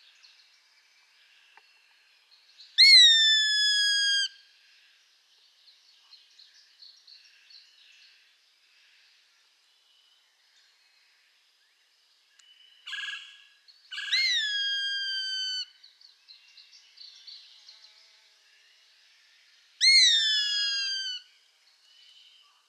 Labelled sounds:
Grey Hawk (Buteo plagiatus)
- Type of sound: call